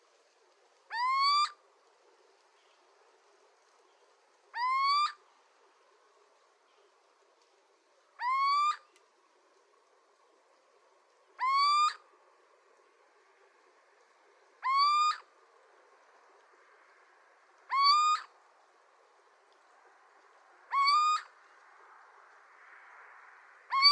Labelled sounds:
Little Owl (Athene noctua)
- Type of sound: call, song, we-hoo, woot
- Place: Villepreux, Yvelines, Île-de-France, France
- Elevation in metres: 80
- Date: 2020-03-27 05:00